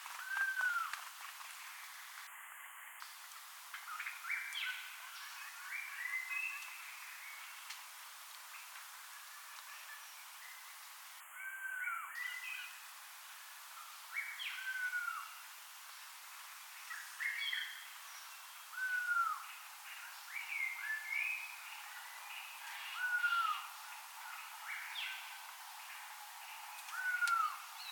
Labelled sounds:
Bar-tailed Trogon (Apaloderma vittatum)
- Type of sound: call
- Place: Dibililo camp, Mafwemiro forest, Mpwapwa, Dodoma Region, Tanzania
- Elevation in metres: 1972
- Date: 2019-06-04 06:31